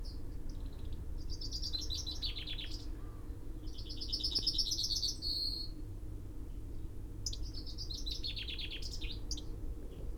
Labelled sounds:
Yellowhammer (Emberiza citrinella)
- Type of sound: call, song
- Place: Ryedale District (near West Lutton), North Yorkshire, England, United Kingdom
- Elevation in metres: 90
- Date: 2016-02-18 08:57